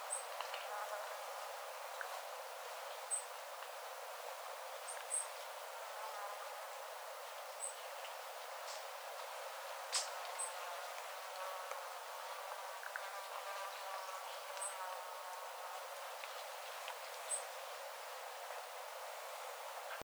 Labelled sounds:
Rufous-browed Hemispingus (Poospiza rufosuperciliaris)